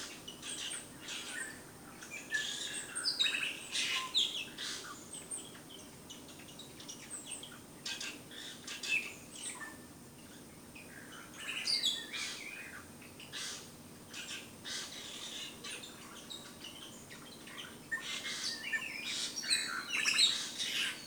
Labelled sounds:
Hair-crested Drongo (Dicrurus hottentottus)
- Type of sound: song